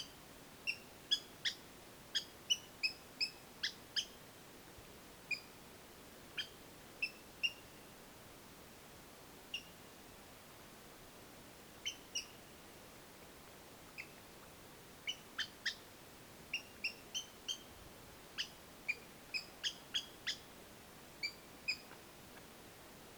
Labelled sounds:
Water Rail (Rallus aquaticus)
- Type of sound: call